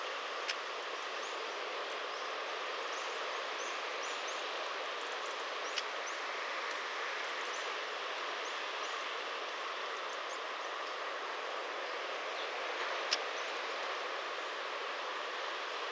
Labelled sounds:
Eurasian Reed Warbler (Acrocephalus scirpaceus)
- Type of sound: "trrt", call
- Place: Île-de-Sein, Finistère, Bretagne, France
- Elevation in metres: 0
- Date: 2020-09-06 08:00